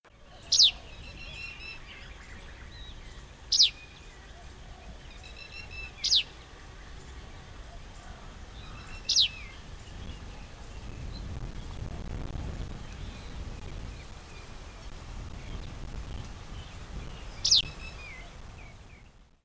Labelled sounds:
Plain-backed Sparrow (Passer flaveolus)
- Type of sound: call
- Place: Bang Phra reservoir, Chon Buri, Thailand
- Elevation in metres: 30
- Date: 2016-05-22 15:35